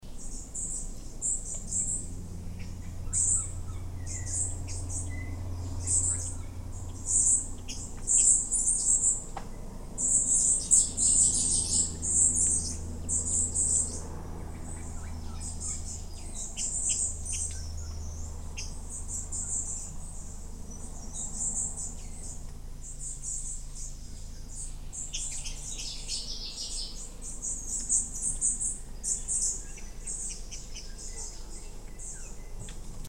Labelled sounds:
Plum-faced Lorikeet (Oreopsittacus arfaki)
- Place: Kumul Lodge, Enga province, Papua New Guinea
- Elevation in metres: 2800
- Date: 2019-07-26 17:30
- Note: Closest match on Xeno Canto recordings would seem to be Pygmy Lorikeet, but only 1 reference recording and that bird was also not seen, , with ID based on another referenced recording. Recorded with Wildlife Acoustics SM4 located approximately 1m above ground at edge of forest. Recorded as 16bit 48kHz wav file and converted to variable bit MP3 for upload. Level normalized to -3dB. Low frequency noise reduced